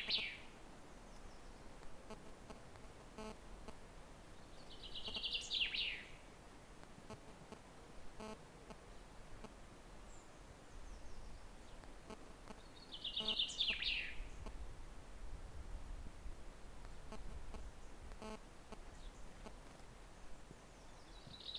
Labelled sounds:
Common Chaffinch (Fringilla coelebs)
- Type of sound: song